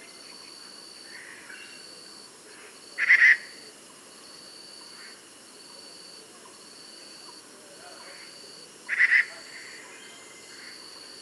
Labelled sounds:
Grey Treepie (Dendrocitta formosae)
- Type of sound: call